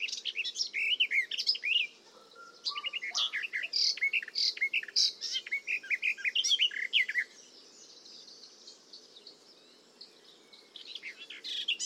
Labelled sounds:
Garden Warbler (Sylvia borin)